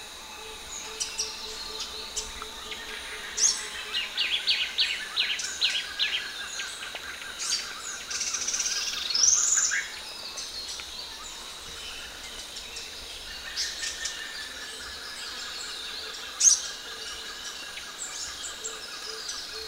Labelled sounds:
Olive-bellied Sunbird (Cinnyris chloropygius)
- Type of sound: call